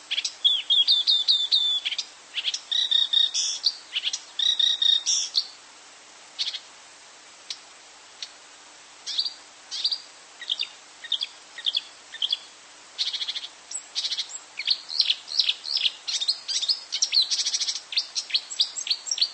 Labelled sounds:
Marsh Warbler (Acrocephalus palustris)
- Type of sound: song